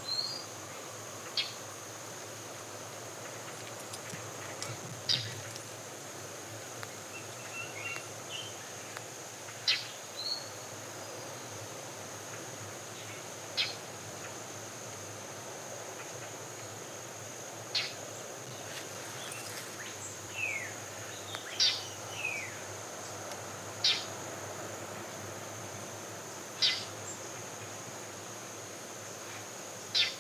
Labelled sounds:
Yellow-breasted Chat (Icteria virens)
- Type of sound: call